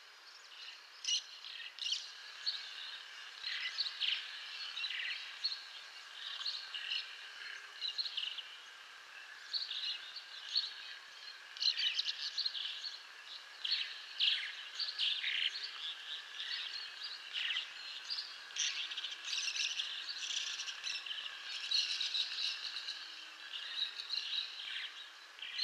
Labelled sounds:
Southern Martin (Progne elegans)
- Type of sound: call